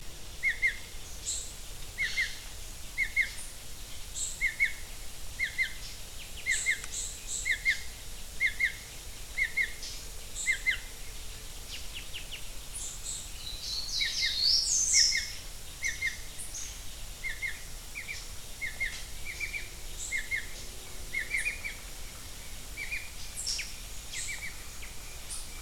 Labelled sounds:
Rufous-margined Antwren (Herpsilochmus rufimarginatus)
- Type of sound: call
- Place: Itapoá - Volta Velha, Santa Catarina, Brazil
- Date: 2004-08-09 08:15
- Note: ID certainty 100%. (Archiv. tape 333 side B track 7 seq. A)